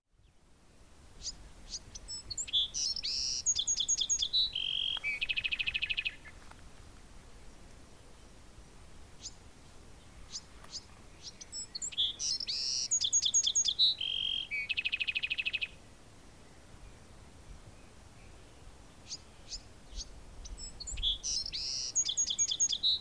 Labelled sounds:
Bewick's Wren (Thryomanes bewickii)
- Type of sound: call, song
- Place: Cone Mtn BBS, Las Animas County, Colorado, United States
- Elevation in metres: 1700
- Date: 2016-06-11 10:36